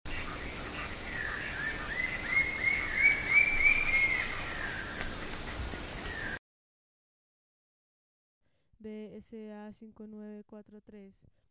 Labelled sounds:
Citron-bellied Attila (Attila citriniventris)
- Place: PNN Chiribiquete, cunaré- Amú, Colombia
- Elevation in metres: 350
- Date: 2001-01-02